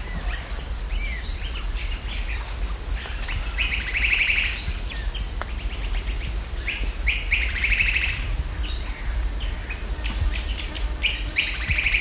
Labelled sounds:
Brown-rumped Foliage-gleaner (Automolus melanopezus)
- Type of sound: song